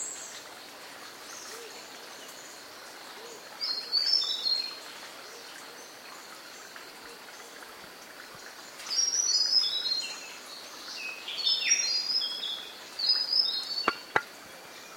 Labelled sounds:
Arafura Fantail (Rhipidura dryas)
- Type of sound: song